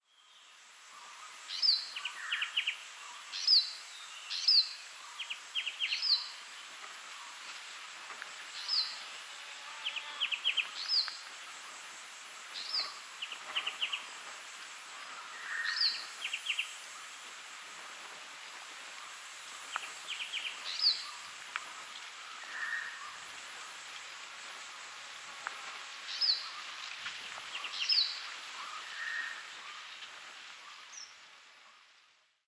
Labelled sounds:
Grey Bush Chat (Saxicola ferreus)
- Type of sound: call
- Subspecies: ferreus
- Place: Doi Lang West Slope, Doi Pha Hom Pok National Park, Fang, Chiang Mai, Thailand
- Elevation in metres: 1700
- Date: 2019-02-24 10:21
- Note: Same individual as XC464211